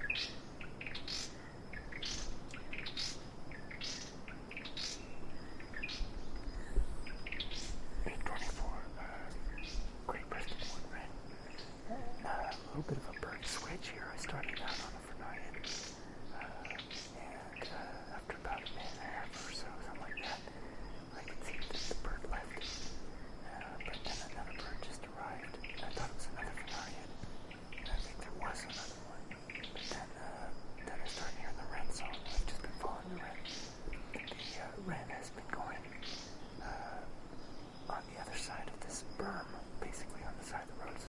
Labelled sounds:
Grey-breasted Wood Wren (Henicorhina leucophrys)
- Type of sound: call